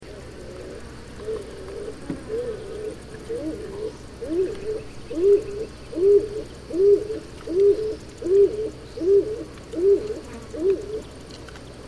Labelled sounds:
Stock Dove (Columba oenas)
- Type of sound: song
- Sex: male
- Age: adult
- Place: Castelldans, Les Garrigues, Catalunya, Spain
- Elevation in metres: 360
- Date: 2020-07-26 12:00